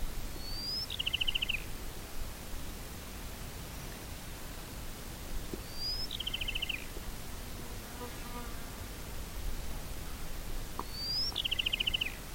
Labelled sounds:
African Rock Pipit (Anthus crenatus)
- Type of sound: call
- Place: Graaff-Reinet, Eastern Cape, South Africa
- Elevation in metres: 1700
- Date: 2014-08-16 10:00